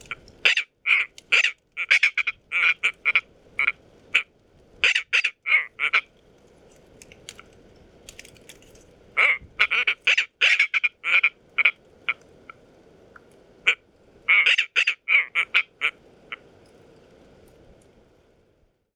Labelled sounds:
Red-tailed Tropicbird (Phaethon rubricauda)
- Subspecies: melanorhynchos
- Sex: female, male
- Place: Tuamotus Islands, The Tuamotu and Gambier Islands, France
- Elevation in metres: 0
- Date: 2021-01-25 09:30
- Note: male and female displaying near the nest